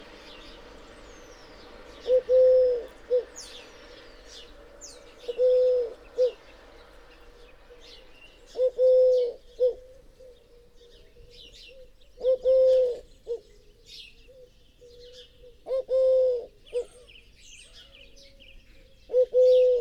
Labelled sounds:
Eurasian Collared Dove (Streptopelia decaocto)
- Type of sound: call
- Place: Ryedale District (near Helperthorpe), North Yorkshire, England, United Kingdom
- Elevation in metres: 80
- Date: 2017-03-04 07:16